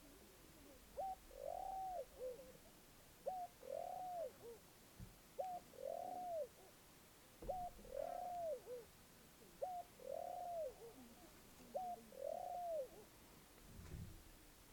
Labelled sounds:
African Collared Dove (Streptopelia roseogrisea)
- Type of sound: song
- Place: Ouadâne, Chinguetti, Adrar, Mauritania
- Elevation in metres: 380
- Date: 2018-04-19 09:00
- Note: Pair in Acacia tree, male singing to female